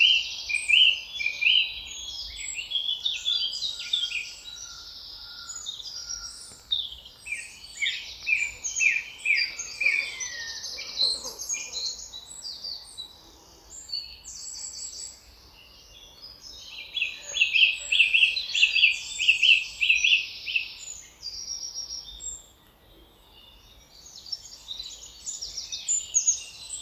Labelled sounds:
Song Thrush (Turdus philomelos)
- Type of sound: song